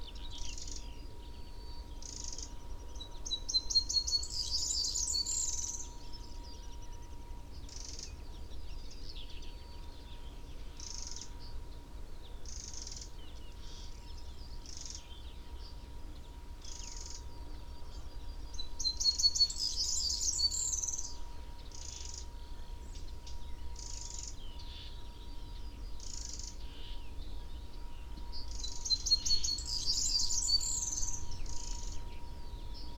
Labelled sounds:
Corn Bunting (Emberiza calandra)
- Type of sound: song